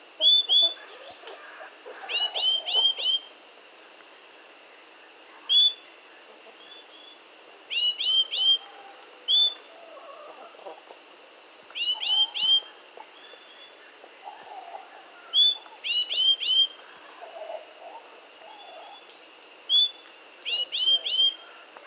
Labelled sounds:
Velvet-fronted Euphonia (Euphonia concinna)
- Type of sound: call